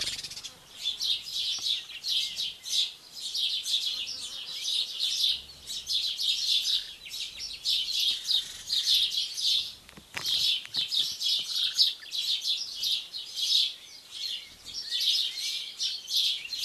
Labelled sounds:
House Sparrow (Passer domesticus)